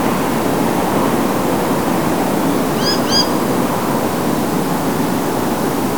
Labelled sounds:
Fieldfare (Turdus pilaris)
- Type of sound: call, flight call
- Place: Amersfoort, Amersfoort, Utrecht, Netherlands
- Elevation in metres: 10
- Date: 2018-11-05 00:05